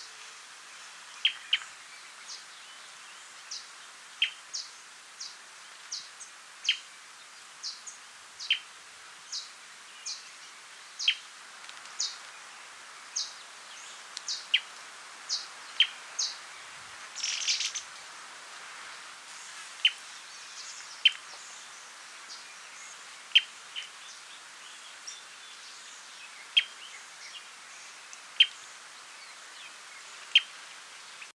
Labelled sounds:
Small-billed Elaenia (Elaenia parvirostris)